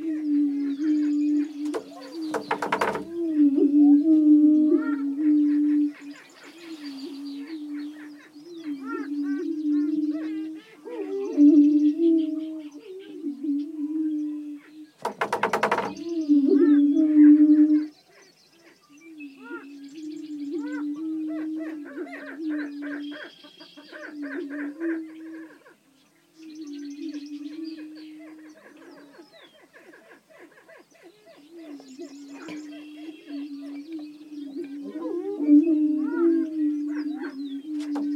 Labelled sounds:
Greater Prairie Chicken (Tympanuchus cupido)
- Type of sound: song